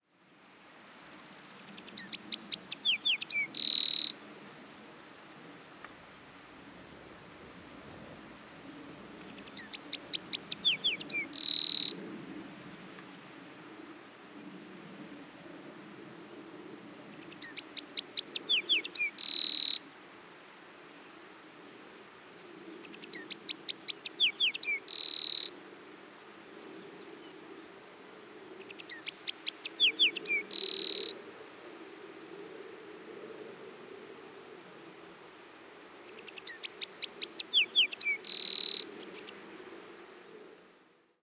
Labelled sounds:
Grass Wren (Cistothorus platensis)
- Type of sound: song
- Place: Distrito Metropolitano de Quito, Pichincha, Ecuador
- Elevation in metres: 4000
- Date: 2015-02-18 10:00
- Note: Sennheiser ME66 + K6 + FEL 3.5 MX + Sony PCM-M10; lo-cut filter (1500Hz, 6dB) and fade in/fade out with Audacity